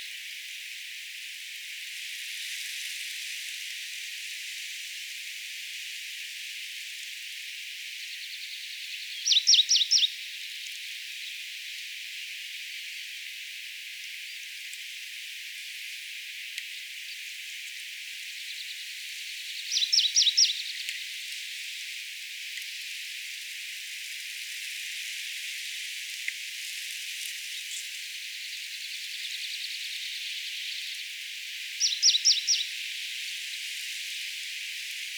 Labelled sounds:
Dusky Warbler (Phylloscopus fuscatus)
- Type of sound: song